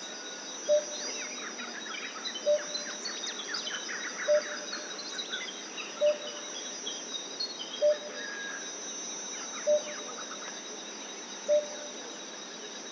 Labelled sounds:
Yellow-billed Barbet (Trachyphonus purpuratus)
- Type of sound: song